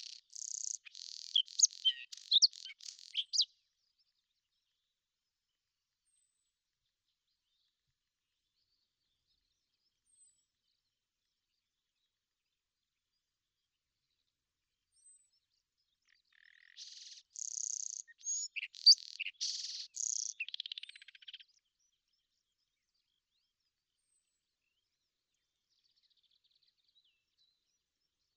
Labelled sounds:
Bluethroat (Luscinia svecica)
- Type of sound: song